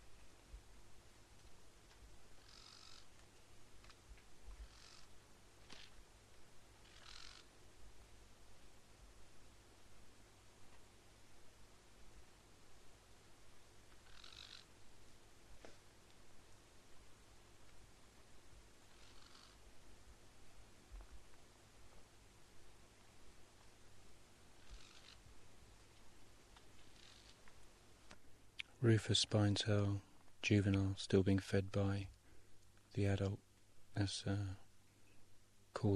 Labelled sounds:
White-browed Hemispingus (Kleinothraupis auricularis)